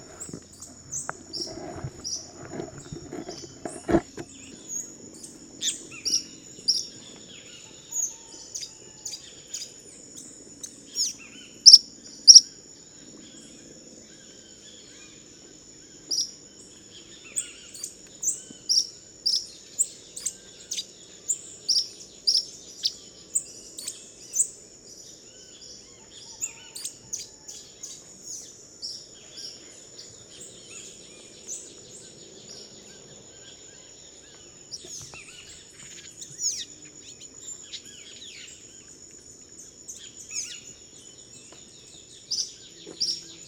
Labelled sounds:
Scaly-breasted Hummingbird (Phaeochroa cuvierii)
- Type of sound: song